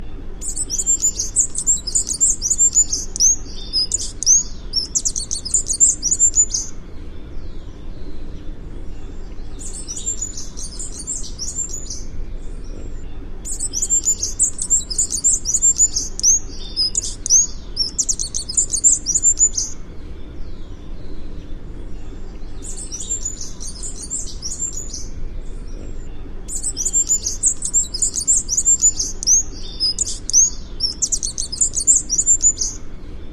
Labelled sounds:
Andean Emerald (Uranomitra franciae)
- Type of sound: song
- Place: Manizales, Manizales, Caldas, Colombia
- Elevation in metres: 1900
- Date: 2016-08-17 07:30